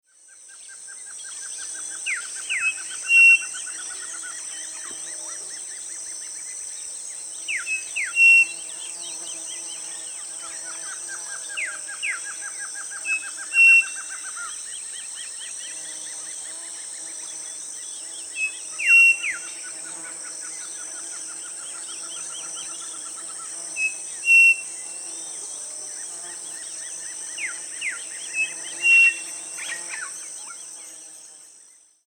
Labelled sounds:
Striped Cuckoo (Tapera naevia)
- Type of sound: song
- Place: awala-Yalimapo, digue, French Guiana
- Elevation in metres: 1
- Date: 2010-08-07